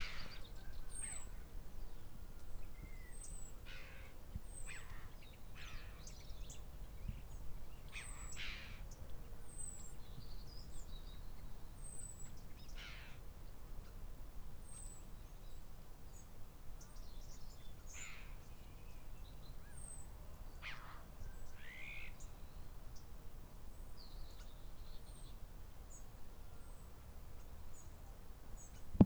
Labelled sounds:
Red-billed Chough (Pyrrhocorax pyrrhocorax)
- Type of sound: call
- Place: Rossa do Veiga, Portugal
- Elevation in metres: 20
- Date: 2022-11-14 07:36